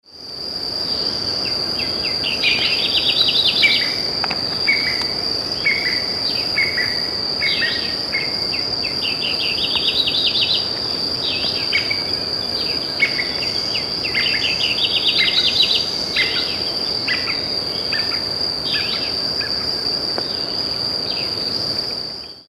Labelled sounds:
Great Rufous Woodcreeper (Xiphocolaptes major)
- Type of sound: song
- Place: Jujuy: PN Calilegua: Aguas Negras, Argentina
- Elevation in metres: 600
- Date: 2000-02-09 07:00
- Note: Tape ref. (A 93-95)